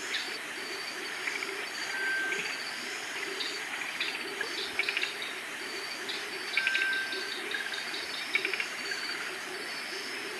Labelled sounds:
Cinereous Tinamou (Crypturellus cinereus)
- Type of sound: song